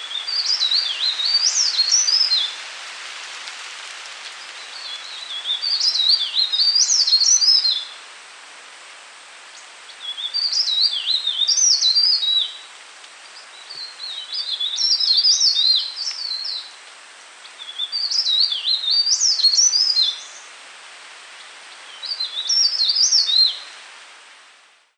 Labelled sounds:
Mountain Leaf Warbler (Phylloscopus trivirgatus)
- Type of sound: song